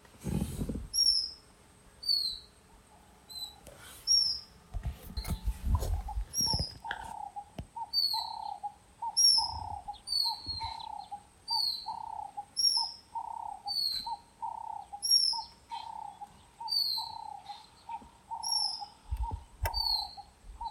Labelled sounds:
Arnot's Chat (Myrmecocichla arnotti)
- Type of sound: call